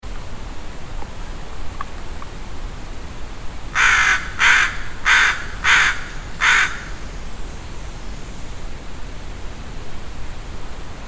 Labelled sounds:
American Crow (Corvus brachyrhynchos)
- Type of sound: call
- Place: UBC campus, north shore, Vancouver, BC, Canada
- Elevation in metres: 50
- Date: 2009-07-29 6:30